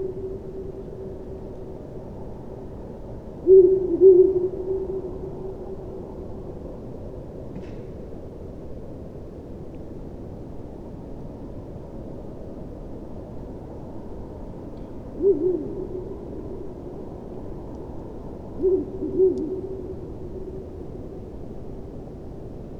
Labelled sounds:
Ural Owl (Strix uralensis)
- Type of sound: song